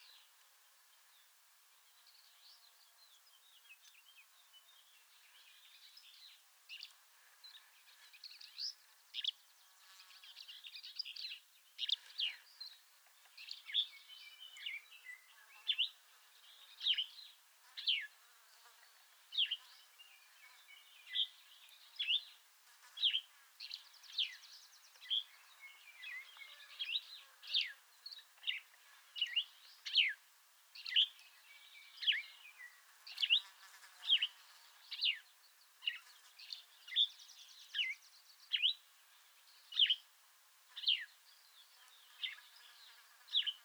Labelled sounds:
Grey Vireo (Vireo vicinior)
- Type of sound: song